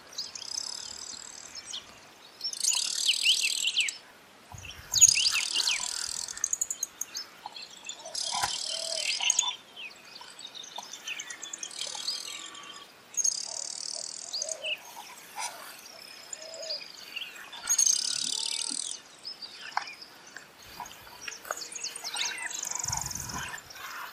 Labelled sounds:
Tufted Tit-Spinetail (Leptasthenura platensis)
- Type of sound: song
- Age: adult
- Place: Parque Estadual do Esphinillo Barra do Quaraí, Brazil
- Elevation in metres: 70
- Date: 2021-11-03 10:01